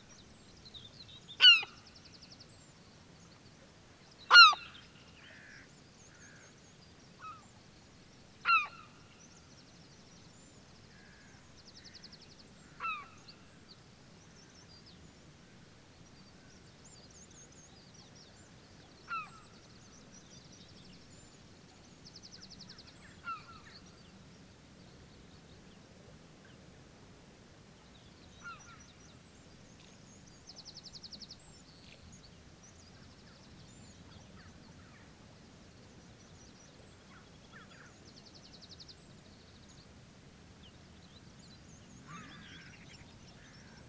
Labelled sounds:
European Herring Gull (Larus argentatus)
- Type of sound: flight call